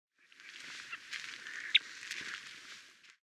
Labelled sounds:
Puna Plover (Charadrius alticola)
- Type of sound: call
- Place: Laguna Pozuelos, Jujuy, Argentina
- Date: 2013-10-18 12:00